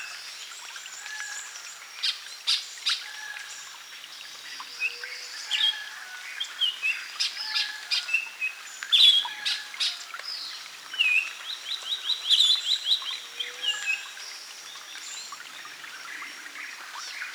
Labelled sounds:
Yellow Oriole (Icterus nigrogularis)